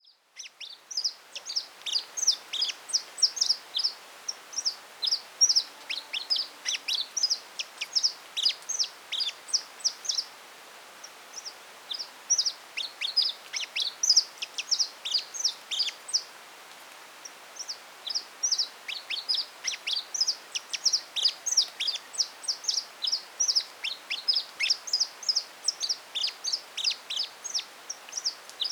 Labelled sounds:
Glossy Flowerpiercer (Diglossa lafresnayii)
- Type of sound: song
- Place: Cundinamarca, Guasca, Reserva Forestal Río Blanco, Finca Carpatos, Palacio, Colombia
- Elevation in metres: 3000
- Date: 2013-01-04 07:40
- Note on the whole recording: Reference: 1049